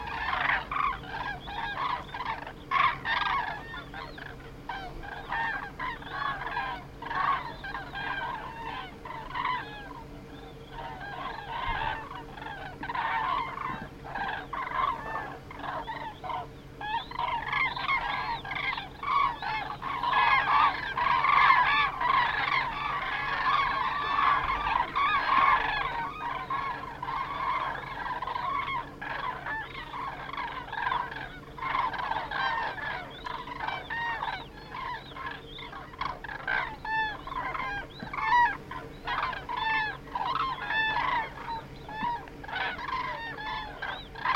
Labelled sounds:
Common Crane (Grus grus)
- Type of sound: flight call
- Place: Karlshamn, Karlshamn Municipality, Blekinge län, Sweden
- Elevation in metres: 150
- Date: 2020-09-17 16:00